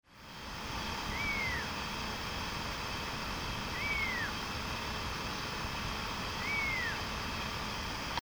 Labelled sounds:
Ocellated Tapaculo (Acropternis orthonyx)
- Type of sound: song
- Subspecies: orthonyx
- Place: PN Sierra Nevada (Loma redonda-La Aguada), Merida, Venezuela
- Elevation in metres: 3400
- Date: 2000-02-18 14:15